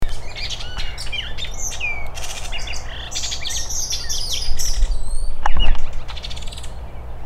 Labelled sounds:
Grey Catbird (Dumetella carolinensis)
- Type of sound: song
- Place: Tamarack Ranch SWA, E Sector, Logan County, Colorado, United States
- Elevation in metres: 1100
- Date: 2016-06-01 06:15